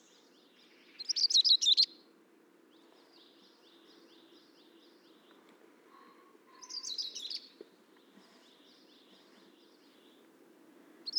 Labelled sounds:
Long-tailed Rosefinch (Carpodacus sibiricus)
- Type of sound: song
- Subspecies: lepidus
- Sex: male
- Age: adult
- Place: Xuanzhong Si (Temple), Jiaocheng, Shanxi Province, China
- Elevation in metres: 1000
- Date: 2012-04-22 07:52
- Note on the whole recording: Normalized to -3dB, low cut filter, perched prominently in open-canopy hillside shrubland. Male on plumage. Weather good. Part of longer .wav recording